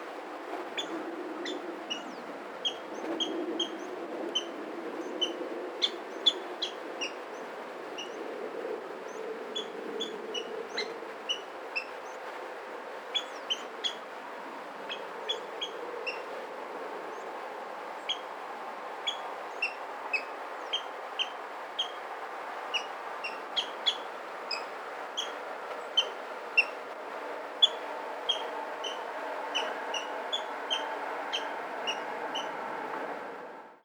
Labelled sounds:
Water Rail (Rallus aquaticus)